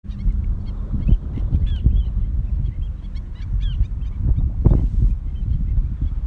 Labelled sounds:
Ruddy Turnstone (Arenaria interpres)
- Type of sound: call
- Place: Gila Bend, Maricopa County, Arizona, United States
- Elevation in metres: 220
- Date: 2016-08-19 19:00
- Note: Species was first reported earlier in the day, recording was made at or after sunset